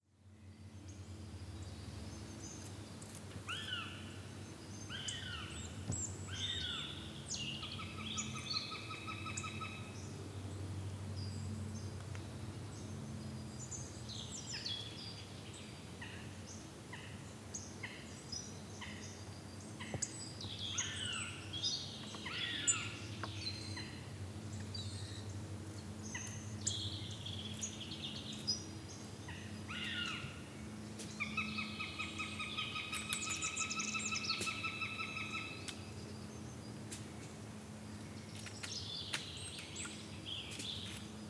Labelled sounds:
Northern Goshawk (Accipiter gentilis)
- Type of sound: call, chattering call, copulation call, single-note call, wailing call
- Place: Naturpark Stromberg-Heuchelberg, Baden-Württemberg, Germany
- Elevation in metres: 400
- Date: 2020-03-27 15:24
- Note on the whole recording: Unattended recording from frequently used forest track in mixed forest. High-pass filter 75 Hz 48 dB, 400 Hz 6 dB, Volume +5 dB. Equipment: Sony PCM-D100. Extract from XC555698. Not exact location due to conservation. Under the wings of Northern Goshawk - Goshawk calls